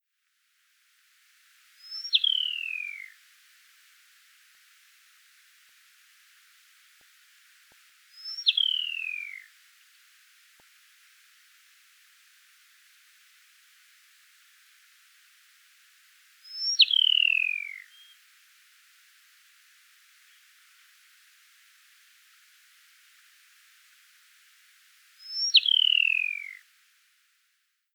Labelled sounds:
African Rock Pipit (Anthus crenatus)
- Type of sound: call
- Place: Graaff-Reinet, Western District, Eastern Cape, South Africa
- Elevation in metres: 1800
- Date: 2019-09-24 18:30
- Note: Bird calling on side of pass in semi-darkness